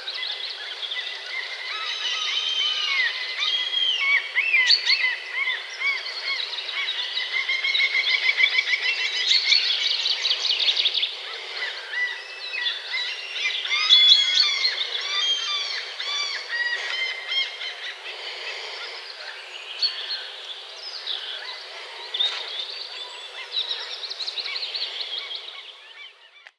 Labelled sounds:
Common Gull (Larus canus)